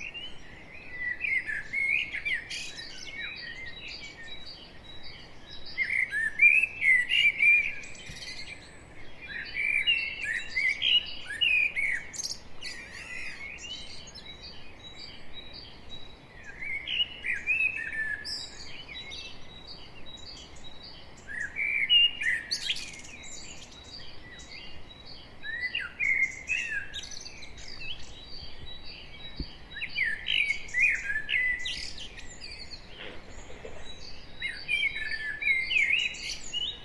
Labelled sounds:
Common Blackbird (Turdus merula)
- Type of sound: song